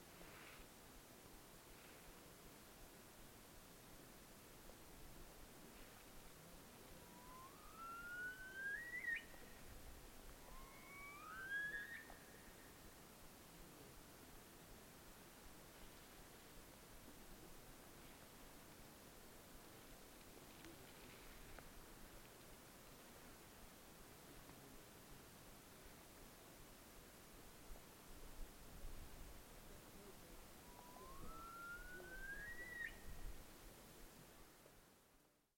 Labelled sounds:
Himalayan Snowcock (Tetraogallus himalayensis)
- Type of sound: call